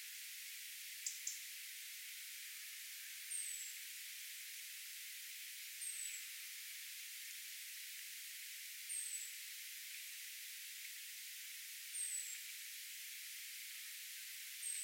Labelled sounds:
European Robin (Erithacus rubecula)